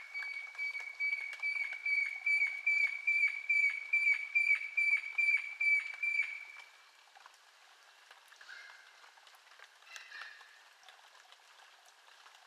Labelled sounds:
Eared Quetzal (Euptilotis neoxenus)
- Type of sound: song